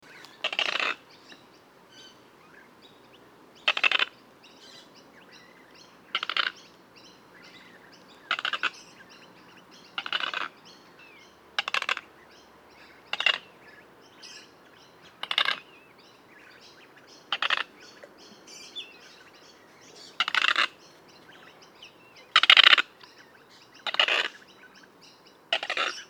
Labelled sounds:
Tasmanian Nativehen (Tribonyx mortierii)
- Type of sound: call
- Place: Barilla Holiday Park, Cambridge Tas, Australia
- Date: 2012-01-03 17:25